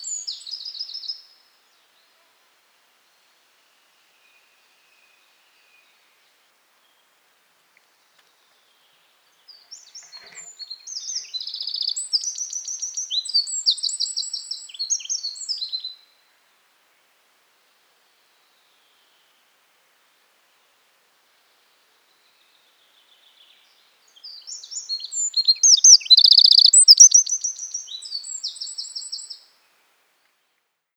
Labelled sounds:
Eurasian Wren (Troglodytes troglodytes)
- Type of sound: song